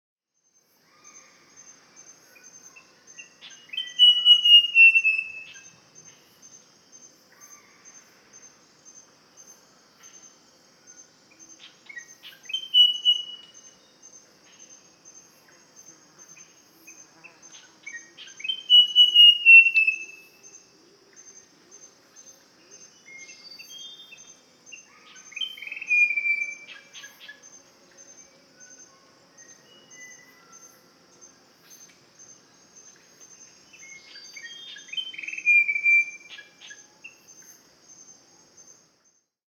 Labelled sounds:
Northern Fantail (Rhipidura rufiventris)
- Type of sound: song
- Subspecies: gularis
- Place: near Marandan Weser, Batanta, Indonesia
- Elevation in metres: 30
- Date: 2019-08-26 08:00